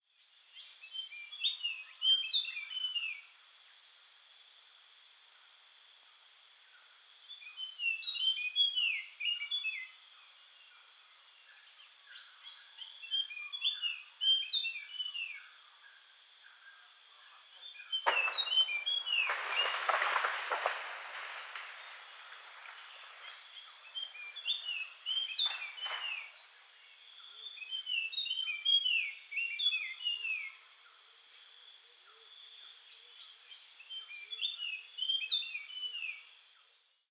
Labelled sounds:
Yellow-ringed White-eye (Heleia wallacei)
- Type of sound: song
- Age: adult
- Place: Km 70, Lewa-Waikabubak Hwy, Sumba, Indonesia
- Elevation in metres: 500
- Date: 2016-04-21 08:00